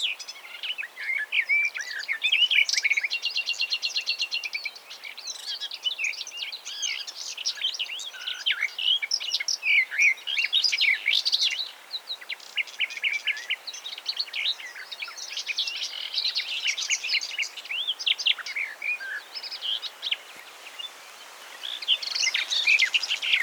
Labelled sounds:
Garden Warbler (Sylvia borin)
- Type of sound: song